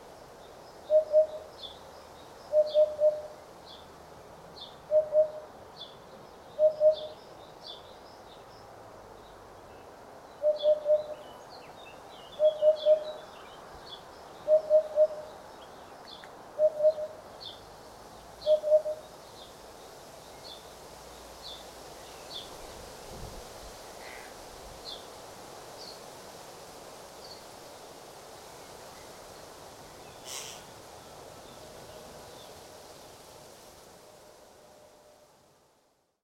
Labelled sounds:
Eurasian Hoopoe (Upupa epops)
- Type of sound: song